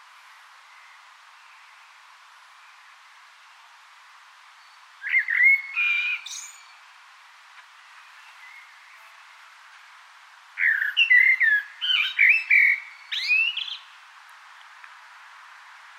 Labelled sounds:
Common Blackbird (Turdus merula)
- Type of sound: song